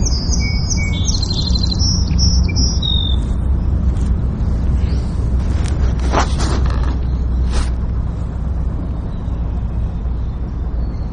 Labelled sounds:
Song Sparrow (Melospiza melodia)
- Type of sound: song